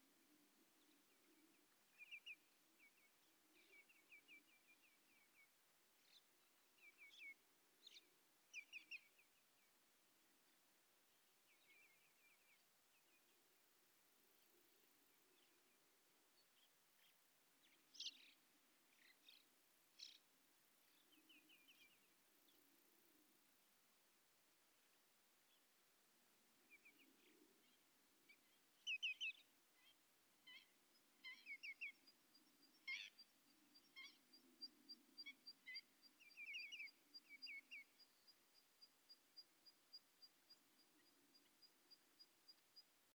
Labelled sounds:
Common Greenshank (Tringa nebularia)
- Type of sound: call